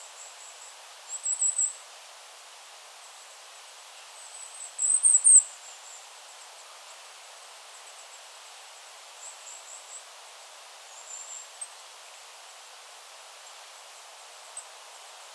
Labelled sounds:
Goldcrest (Regulus regulus)